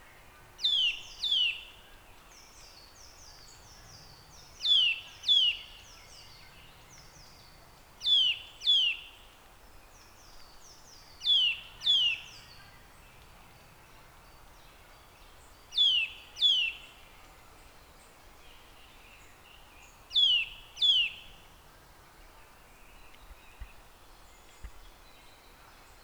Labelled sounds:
Eurasian Nuthatch (Sitta europaea)
- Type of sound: song